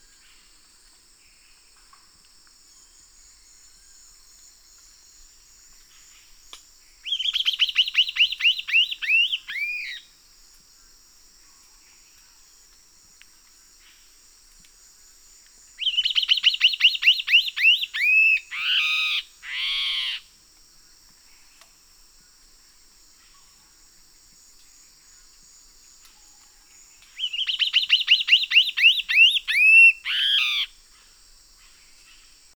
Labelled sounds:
Lunulated Antbird (Oneillornis lunulatus)
- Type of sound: song